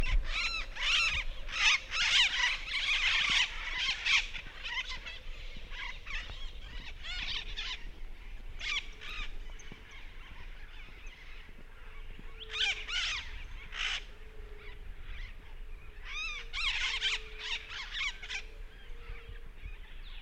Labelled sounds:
Blue-crowned Parakeet (Thectocercus acuticaudatus)
- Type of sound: flight call
- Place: Yacuiba (near Villa El Carmen), Gran Chaco, Departamento de Tarija, Bolivia
- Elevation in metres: 500
- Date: 2021-07-11 07:33